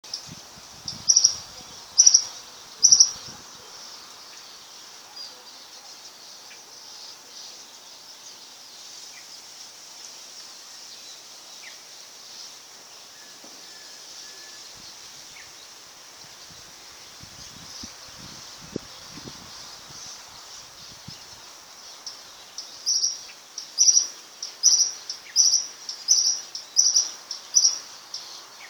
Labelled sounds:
Common Tody-Flycatcher (Todirostrum cinereum)
- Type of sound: call
- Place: Lago de Yojoa (Sector Honduyate Marina), Santa Cruz de Yojoa, Cortés, Honduras
- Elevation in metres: 650
- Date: 2014-12-20 14:00